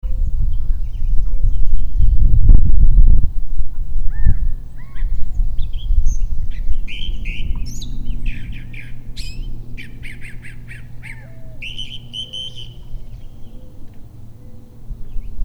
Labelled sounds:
California Thrasher (Toxostoma redivivum)
- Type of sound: song
- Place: Wild Wings Park, Cache Creek, Yolo County, California, United States
- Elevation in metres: 30
- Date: 2015-05-31 08:30